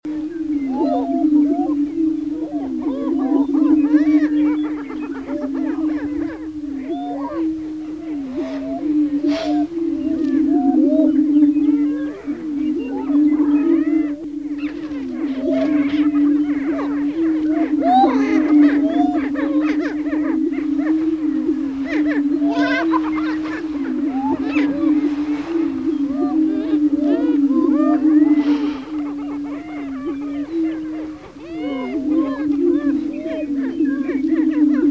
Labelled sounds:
Greater Prairie Chicken (Tympanuchus cupido)
- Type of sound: call, calls at lek
- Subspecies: pinnatus
- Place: Lek near Wray, Colorado, United States
- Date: 2001-04-08
- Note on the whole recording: Score for entire cut